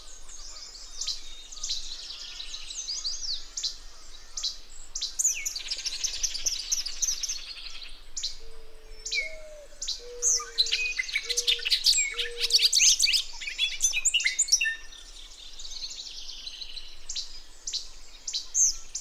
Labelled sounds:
Bobolink (Dolichonyx oryzivorus)
- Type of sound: song